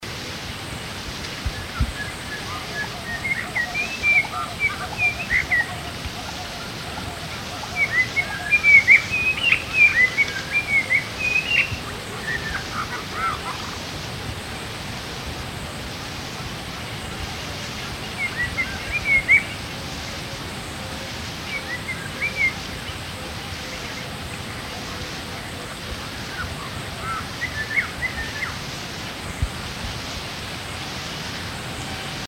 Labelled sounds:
White-crowned Robin-Chat (Cossypha albicapillus)
- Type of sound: song
- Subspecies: albicapillus
- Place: Soma swamps, Gambia
- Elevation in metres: 5